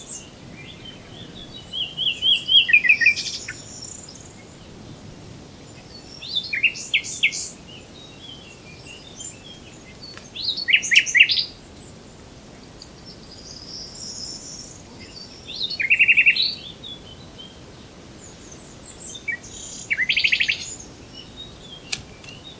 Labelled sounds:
Common Nightingale (Luscinia megarhynchos)
- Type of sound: song